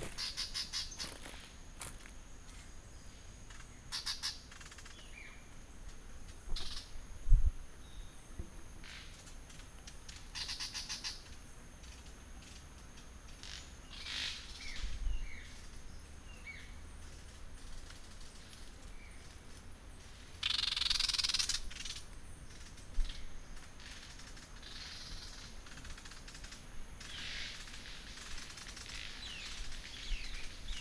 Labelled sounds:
Bay Wren (Cantorchilus nigricapillus)
- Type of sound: call